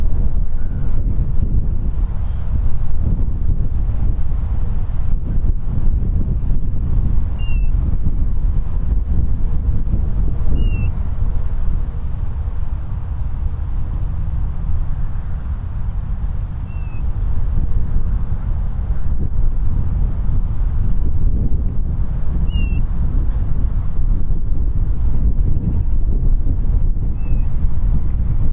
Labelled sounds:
European Golden Plover (Pluvialis apricaria)
- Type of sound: flight call
- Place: 's-Hertogenbosch, 's-Hertogenbosch, Noord-Brabant, Netherlands
- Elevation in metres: 0
- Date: 2020-10-11 09:00